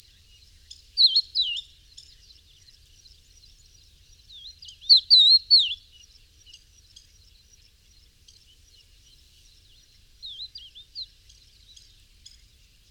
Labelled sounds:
Crested Lark (Galerida cristata)
- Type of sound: song
- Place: Kibbutz Ein Hamifratz Fish ponds, Israel
- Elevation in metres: 0
- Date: 2019-04-08 10:00